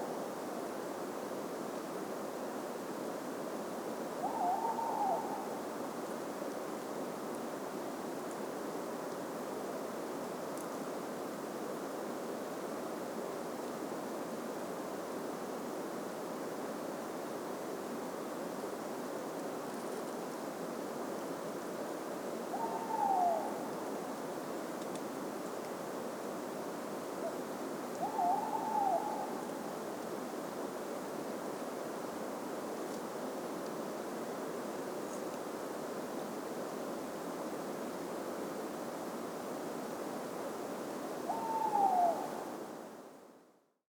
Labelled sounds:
Tawny Owl (Strix aluco)
- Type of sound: song